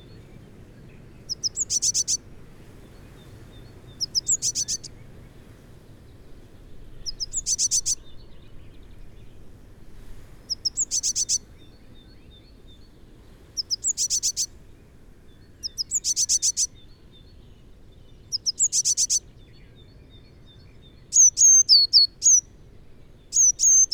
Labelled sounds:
Eurasian Blue Tit (Cyanistes caeruleus)
- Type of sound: song